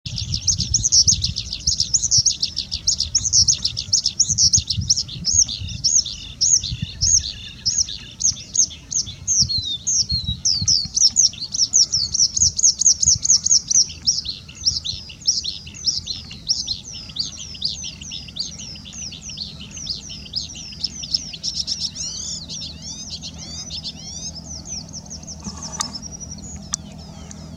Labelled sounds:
Oriental Skylark (Alauda gulgula)
- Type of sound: song
- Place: Guantian District, Tainan City, Taiwan
- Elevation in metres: 20
- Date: 2016-05-11 12:30